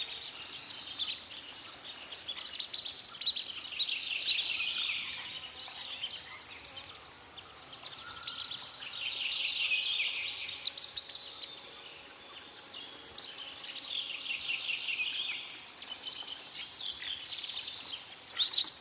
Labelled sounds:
American Yellow Warbler (Setophaga aestiva)
- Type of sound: song